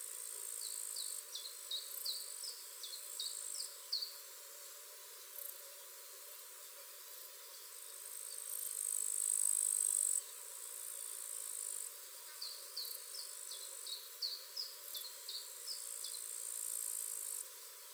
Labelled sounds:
Common Chiffchaff (Phylloscopus collybita)
- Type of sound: song